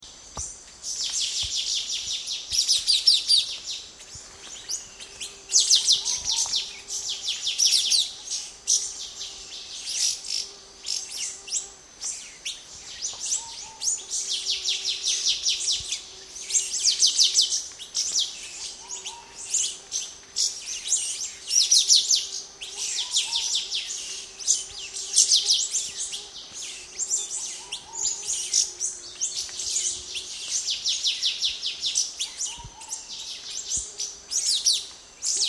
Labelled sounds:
Yellow-green Grosbeak (Caryothraustes canadensis)
- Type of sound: call
- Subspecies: simulans
- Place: Cerro Pirre trail, Darien Province, Panama
- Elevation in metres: 900
- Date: 2009-06-27 9:00
- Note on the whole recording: A disjunct population, possibly meriting full species status